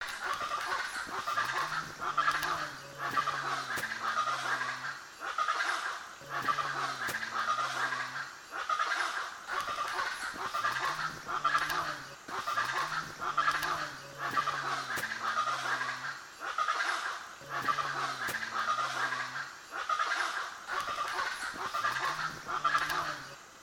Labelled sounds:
Speckled Chachalaca (Ortalis guttata)
- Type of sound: song
- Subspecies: guttata
- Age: adult
- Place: Leticia, Amazonas, Colombia
- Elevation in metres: 100
- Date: 2019-10-12 08:00
- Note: Las aves fueron vistas forrajeando a la altura de la copa del sotobosque; a orillas del Río Tacana cerca a la Maloca Mogoro, en la zona rural de la ciudad de Leticia